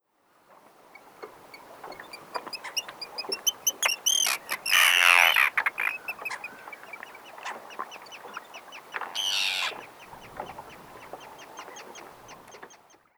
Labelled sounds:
Arctic Tern (Sterna paradisaea)
- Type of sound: alarm call, call
- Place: Rumpo, Vormsi Parish, Lääne maakond, Estonia
- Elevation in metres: 0
- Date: 2021-05-23 09:00
- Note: Kjaaarh, keer, faint kit, dada-daa calls. Calls from a breeding colony (about 15 pairs). There was a more distant colony of Common Terns in the area as well, but these recorded birds were seen by binoculars and recorder was left in the edge of the colony while doing the survey on the islet. Same colony also on XC652191 and other recordings on the same area/time